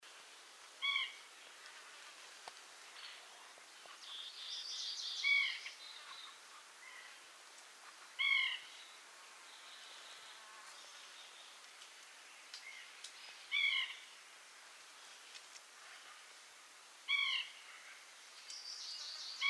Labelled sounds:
White-breasted Nuthatch (Sitta carolinensis)
- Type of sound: call
- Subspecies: aculeata
- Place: Middle Peak, San Diego, California, United States
- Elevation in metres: 1400
- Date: 2000-07-02 08:20